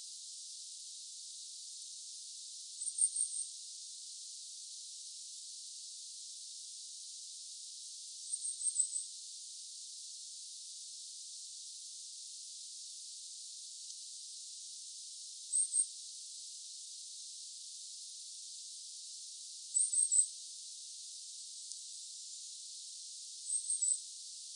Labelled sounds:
Goldcrest (Regulus regulus)
- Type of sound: call